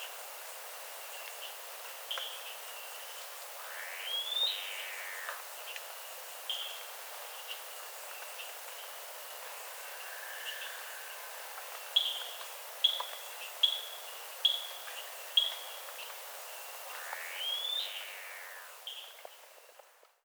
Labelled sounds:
Swallow-tailed Nightjar (Uropsalis segmentata)
- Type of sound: song